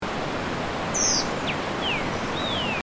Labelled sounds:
Greenish Elaenia (Myiopagis viridicata)
- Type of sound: call, song
- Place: Santa Fé de Antioquia, Antioquia, Colombia
- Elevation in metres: 700
- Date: 2017-06-23 06:30
- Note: Same recording conditions than previous recording. Change ID thanks to Jerome Fischer fpr catching this calls for this species